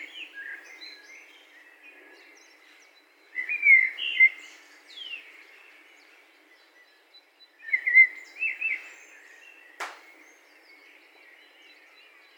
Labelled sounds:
Common Blackbird (Turdus merula)
- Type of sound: song